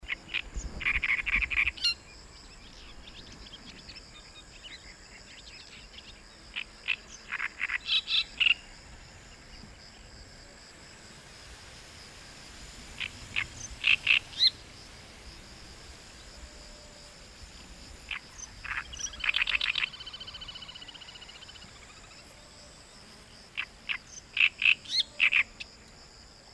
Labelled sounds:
Great Reed Warbler (Acrocephalus arundinaceus)
- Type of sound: song
- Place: Pantà de Camelis, Torres de Segre, Catalonia, Spain
- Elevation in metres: 0
- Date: 2009-06-07 18:25